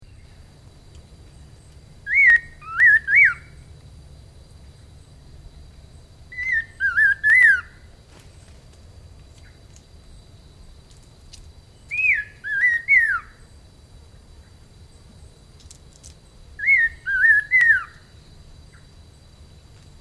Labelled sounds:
Abbott's Babbler (Malacocincla abbotti)
- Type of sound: song
- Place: Thailand
- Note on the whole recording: I know, bit too much edited